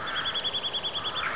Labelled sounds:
Eurasian Nuthatch (Sitta europaea)
- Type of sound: call
- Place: Pruszków, pruszkowski, mazowieckie, Poland
- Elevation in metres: 100
- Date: 2017-01-15 08:30
- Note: City park, trees